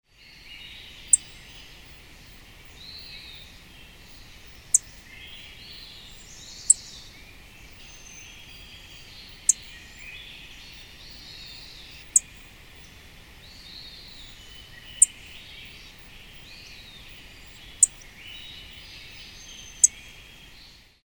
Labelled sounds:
Savannah Sparrow (Passerculus sandwichensis)
- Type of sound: call
- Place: Three Forks Park, King Co., WA, United States
- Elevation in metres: 126
- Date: 2009-06-14 11:05